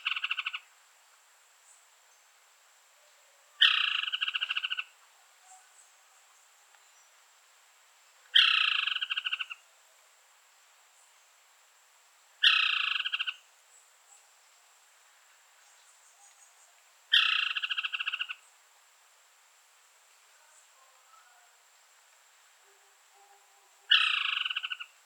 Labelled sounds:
Collared Trogon (Trogon collaris)
- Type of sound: call